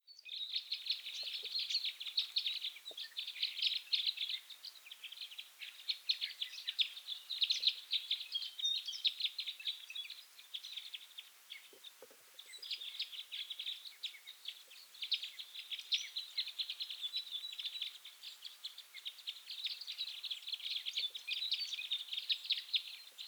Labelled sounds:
Red Crossbill (Loxia curvirostra)
- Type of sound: call
- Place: Málaga, Málaga, Andalucía, Spain
- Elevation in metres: 750
- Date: 2017-10-13 10:30
- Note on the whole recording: noisereduced, fader, highpass filter pinetrees in hills. ca 30 birds in top of the pinetrees